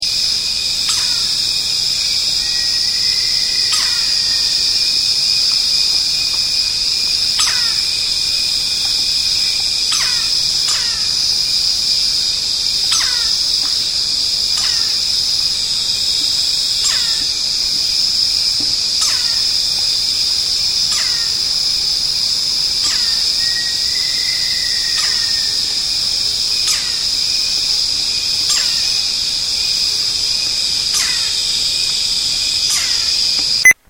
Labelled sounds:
Red-necked Woodpecker (Campephilus rubricollis)
- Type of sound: song
- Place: Sachavacayoc Lodge, Tambopata, Peru
- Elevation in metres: 270
- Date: 2003-09-26 8:30